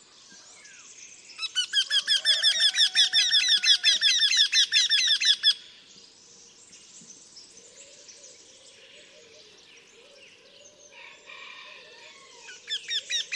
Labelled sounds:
Eurasian Wryneck (Jynx torquilla)